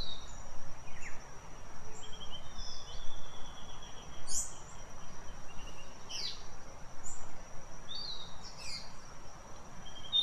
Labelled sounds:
White-bellied Antbird (Myrmeciza longipes)
- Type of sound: song